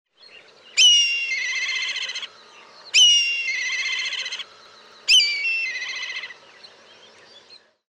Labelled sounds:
Black Kite (Milvus migrans)
- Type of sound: call
- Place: Near Bonthagahalli, Mysore County, Karnataka, India
- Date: 2017-04-20 7:00
- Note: Call of a bird on the nest